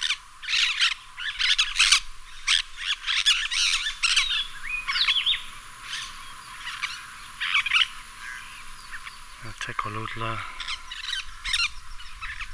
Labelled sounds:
Olive-throated Parakeet (Eupsittula nana)